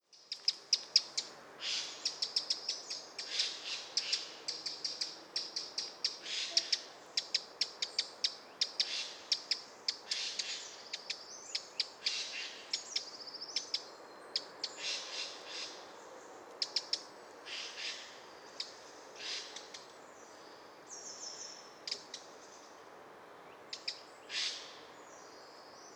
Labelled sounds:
Eurasian Wren (Troglodytes troglodytes)
- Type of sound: call, descending tek
- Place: Place du Théâtre - Marche Saint-Romain (near Sèvres), Hauts-de-Seine, Île-de-France, France
- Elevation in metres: 50
- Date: 2020-11-07 08:30